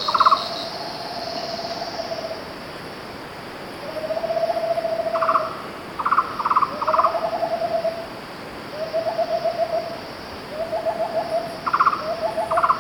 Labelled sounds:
Flame-fronted Barbet (Psilopogon armillaris)
- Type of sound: song